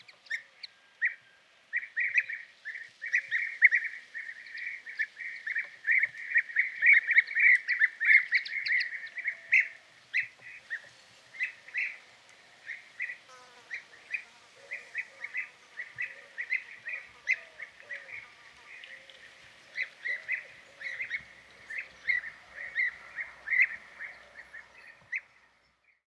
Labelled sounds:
European Bee-eater (Merops apiaster)
- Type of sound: call, flight call
- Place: Chassey, Côte-d'Or, Bourgogne-Franche-Comté, France
- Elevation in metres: 311
- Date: 2021-09-23 11:00